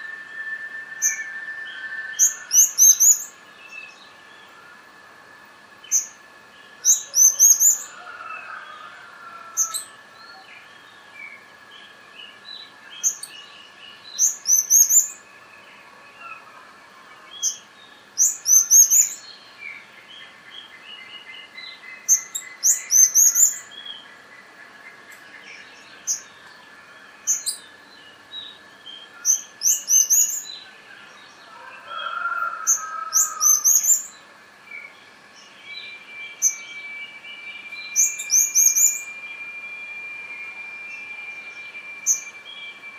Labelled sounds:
Crowned Slaty Flycatcher (Griseotyrannus aurantioatrocristatus)
- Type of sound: song